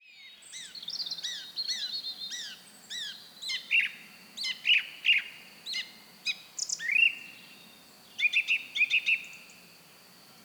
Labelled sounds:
Song Thrush (Turdus philomelos)
- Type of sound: song
- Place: Termes, Lozère, Languedoc-Roussillon Midi-Pyrénées, France
- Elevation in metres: 1100
- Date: 2016-06-03 21:40